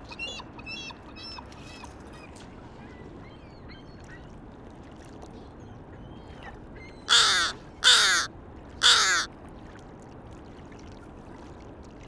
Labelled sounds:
American Crow (Corvus brachyrhynchos)
- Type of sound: call